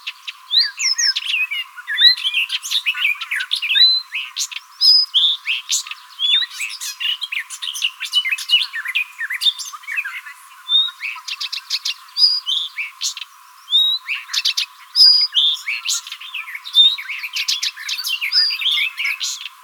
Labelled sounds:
Blyth's Reed Warbler (Acrocephalus dumetorum)
- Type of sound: song